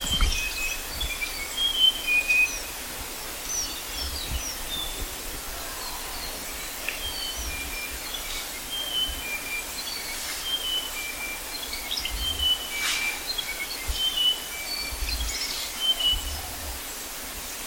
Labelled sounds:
Plain Gerygone (Gerygone inornata)
- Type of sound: song
- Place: Wetar Island, Indonesia
- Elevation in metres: 190
- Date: 2014-10-12 10:30